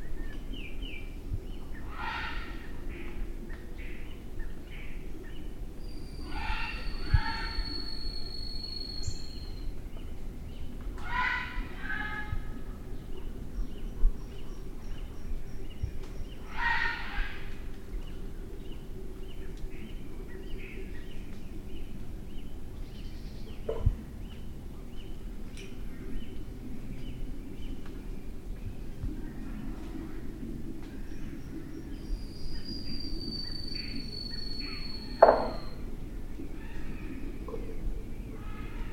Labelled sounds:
Rufous-necked Puffbird (Malacoptila rufa)